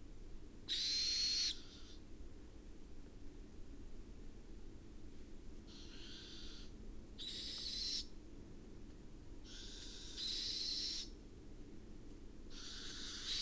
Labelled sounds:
Little Owl (Athene noctua)
- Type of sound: call